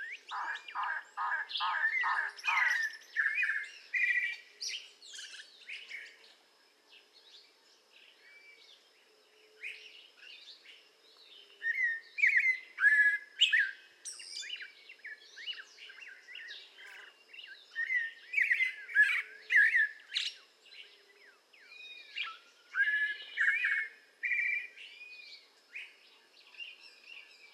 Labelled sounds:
Rufous-backed Thrush (Turdus rufopalliatus)
- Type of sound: song